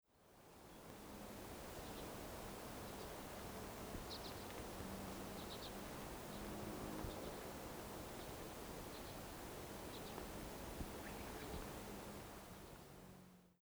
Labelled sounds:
Lesser Redpoll (Acanthis cabaret)
- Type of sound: flight call
- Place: Naturpark Stromberg-Heuchelberg, Baden-Württemberg, Germany
- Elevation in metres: 400
- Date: 2015-12-12
- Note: Flight over mixed forest. Sunset